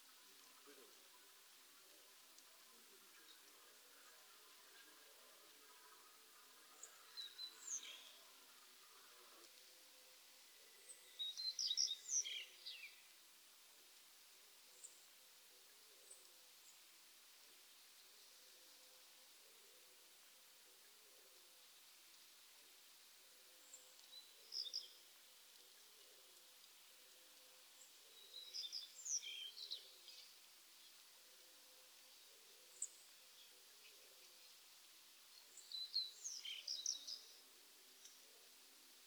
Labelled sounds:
Black-faced Bunting (Emberiza spodocephala)
- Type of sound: song